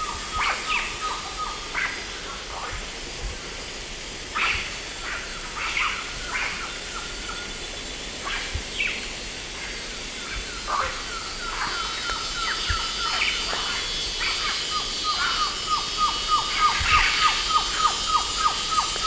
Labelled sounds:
Green-backed Trogon (Trogon viridis)
- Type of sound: call